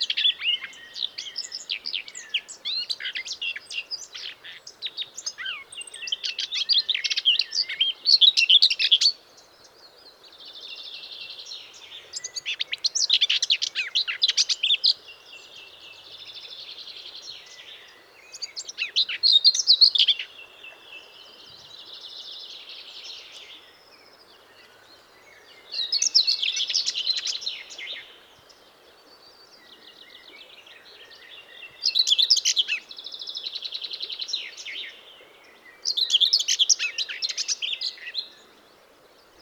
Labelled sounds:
Common Whitethroat (Curruca communis)
- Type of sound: song